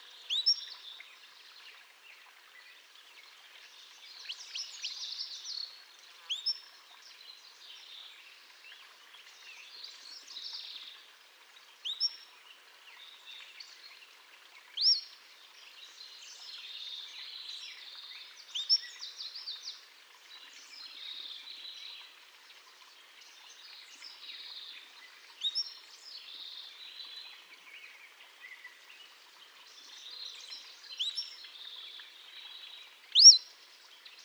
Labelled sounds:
Cordilleran Flycatcher (Empidonax occidentalis)
- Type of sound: song